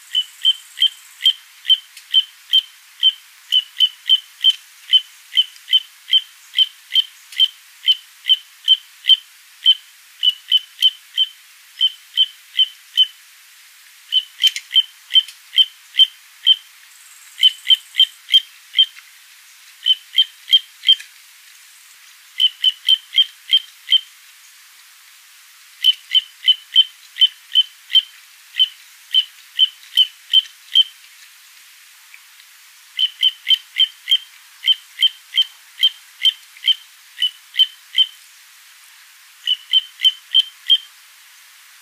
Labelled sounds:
Little Ringed Plover (Charadrius dubius)
- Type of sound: call